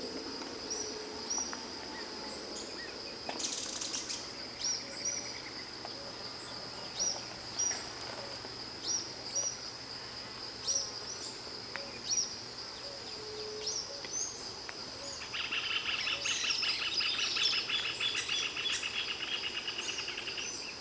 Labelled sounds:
Minas Gerais Tyrannulet (Phylloscartes roquettei)
- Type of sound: song